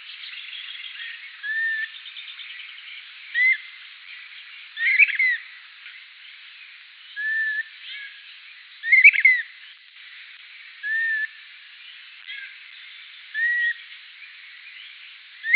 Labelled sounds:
Swainson's Flycatcher (Myiarchus swainsoni)
- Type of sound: song